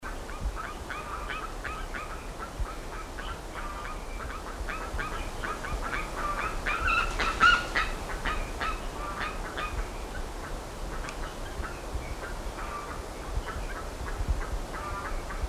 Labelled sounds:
Andean Guan (Penelope montagnii)
- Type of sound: call
- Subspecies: montagnii
- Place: Finca La Selva (Quebrada San Jose), sobre Toche, Cajamarca, Tolima, Colombia
- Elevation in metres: 2600
- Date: 1998-07-16 10:02